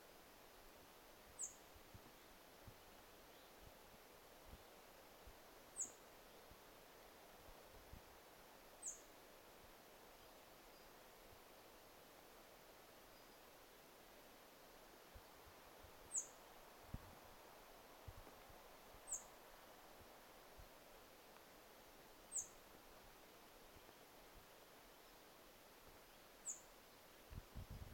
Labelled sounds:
Rock Bunting (Emberiza cia)
- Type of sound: call
- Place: Serranía de Cuenca (La Huérguina), Cuenca, Castilla-La Mancha, Spain
- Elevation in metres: 1200
- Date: 2021-06-12 19:00